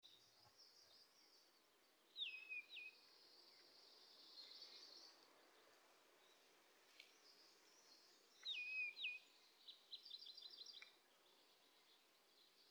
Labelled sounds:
Grey-winged Blackbird (Turdus boulboul)
- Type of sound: call
- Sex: male
- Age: adult
- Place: 大九湖, Shennongjia Dajiuhu Wetland Pk, Hubei, China
- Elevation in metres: 1800
- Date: 2023-05-14 10:00